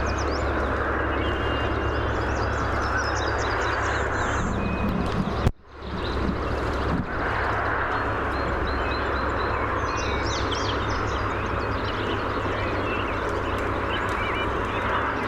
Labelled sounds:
Blue-winged Warbler (Vermivora cyanoptera)
- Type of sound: song